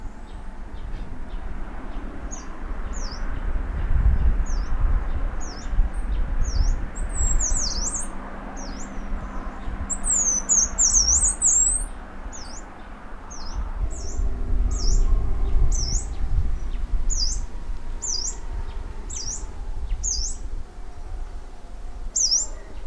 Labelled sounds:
Yellow-browed Warbler (Phylloscopus inornatus)
- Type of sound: call, song
- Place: Gunsan, Jeollabuk-do, South Korea
- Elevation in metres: 0
- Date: 2020-05-08 05:45